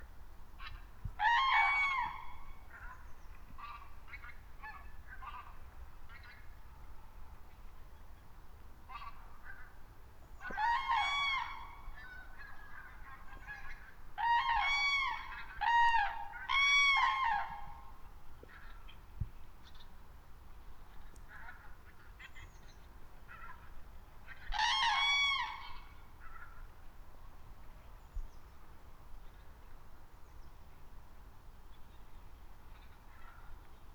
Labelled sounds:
Common Crane (Grus grus)
- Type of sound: call
- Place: Oberhavel (near Zehdenick), Brandenburg, Germany
- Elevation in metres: 50
- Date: 2021-02-25 15:00